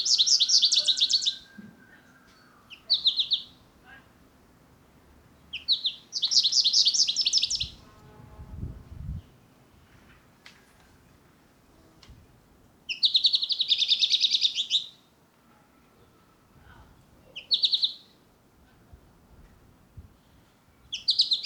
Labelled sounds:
American Goldfinch (Spinus tristis)